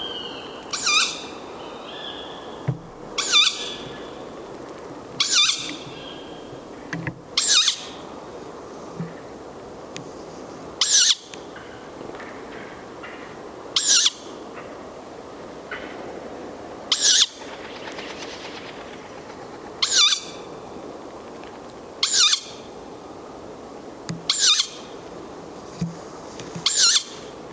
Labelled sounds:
Tawny Owl (Strix aluco)